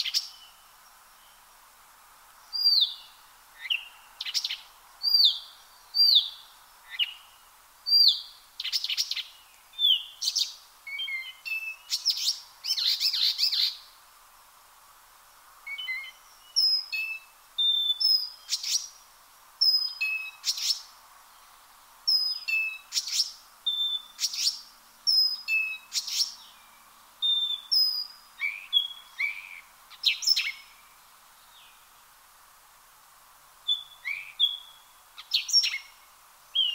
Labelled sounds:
Blyth's Reed Warbler (Acrocephalus dumetorum)